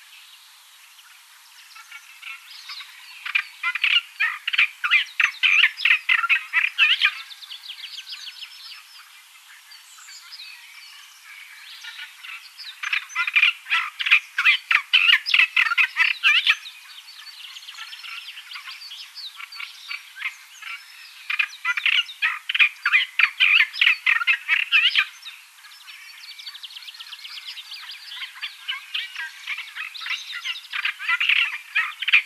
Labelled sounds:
Olive-tree Warbler (Hippolais olivetorum)
- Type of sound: song